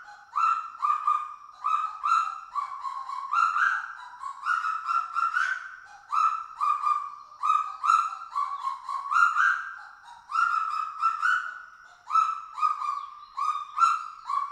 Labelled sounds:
Kagu (Rhynochetos jubatus)
- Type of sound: song